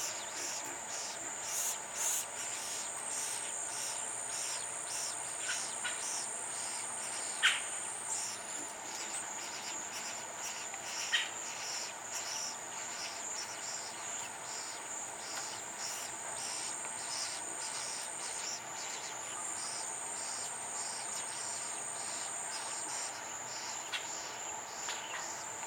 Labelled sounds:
Red-bellied Woodpecker (Melanerpes carolinus)